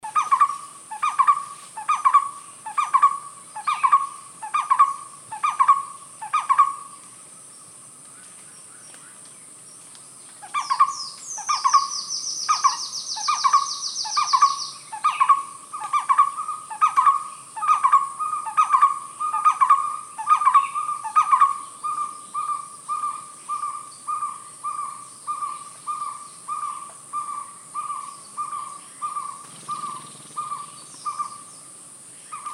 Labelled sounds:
Moustached Barbet (Psilopogon incognitus)
- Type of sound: song
- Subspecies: eurous
- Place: Bokor National Park, Kampot Province, Cambodia
- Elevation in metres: 950
- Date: 2013-03-02 09:08
- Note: The series of notes at the end of this cut are also made by the barbet